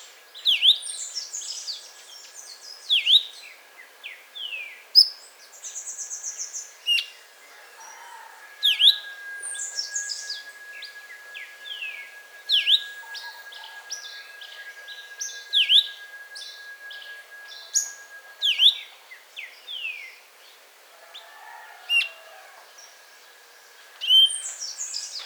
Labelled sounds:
Thick-billed Euphonia (Euphonia laniirostris)
- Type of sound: call